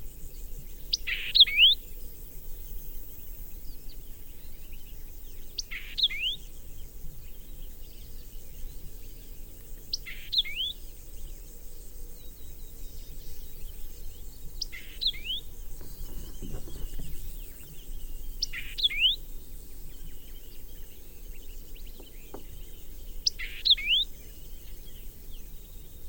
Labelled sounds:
White-eyed Vireo (Vireo griseus)
- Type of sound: song